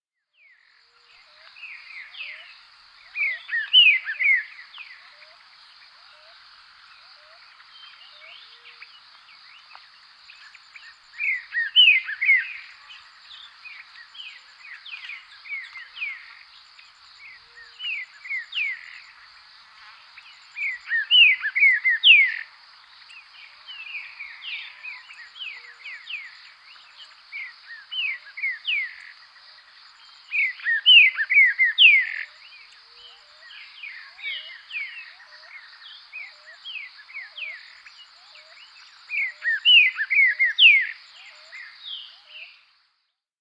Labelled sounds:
Streaked Saltator (Saltator striatipectus)
- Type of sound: song
- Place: Jaén area, Cajamarca, Peru
- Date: 2007-12-26 16:45
- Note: ID certainty 100%. (Archiv. tape 522 side A track 95 seq. A)